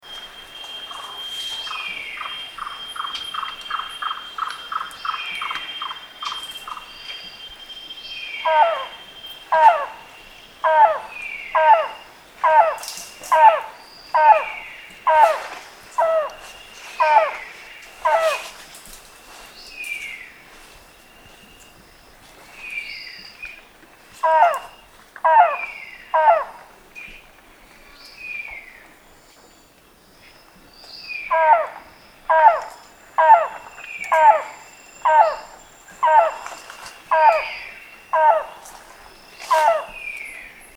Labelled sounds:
Pearly-breasted Cuckoo (Coccyzus euleri)
- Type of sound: song
- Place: Cristalino Jungle Lodge, MT, Brazil
- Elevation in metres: 260
- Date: 2012-10-08 09:30
- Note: natural vocalizations; one song type from one of a pair, and then another from the other of the pair. Neither of these are the same bird as in XC115393